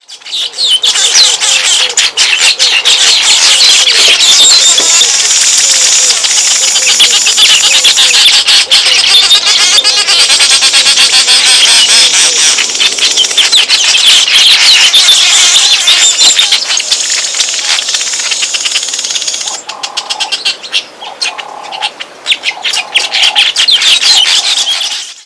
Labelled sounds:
Cape Weaver (Ploceus capensis)
- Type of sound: call
- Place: Heidelberg (near Still Bay), South Cape DC, Western Cape, South Africa
- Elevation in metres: 50
- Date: 2018-03-21 10:00
- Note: Colony of birds in town centre